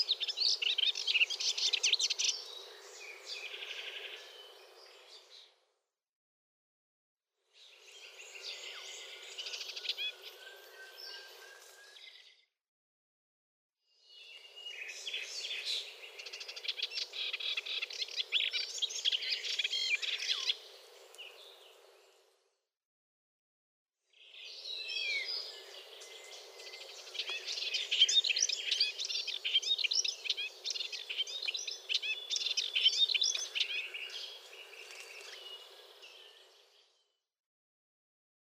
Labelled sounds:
Melodious Warbler (Hippolais polyglotta)
- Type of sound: song